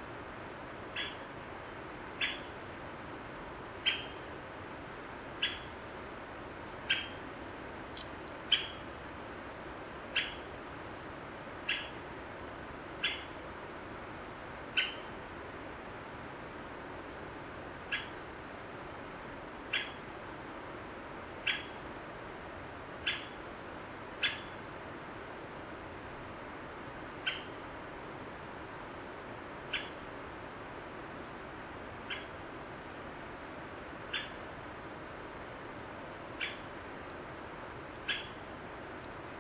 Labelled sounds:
White-backed Woodpecker (Dendrocopos leucotos)
- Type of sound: call